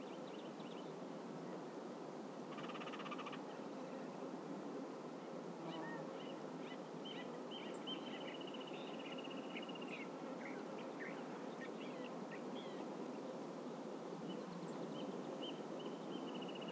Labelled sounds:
Oak Titmouse (Baeolophus inornatus)
- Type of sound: alarm call, song
- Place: California (near Greenfield), Monterey County, California, United States
- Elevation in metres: 650
- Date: 2017-04-23 9:51
- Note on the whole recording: This recording starts with Titmouse chatter, the first song is at 1:21.0 , and a second song type starts at 3:00.0 . The Scrub Jay is heard at 0:06.0 , and 0:43.0 . The Quail's first alarm call is at 2:40.0 (overlapping the Titmouse), and its song at 2:53.5 . Chaparral habitat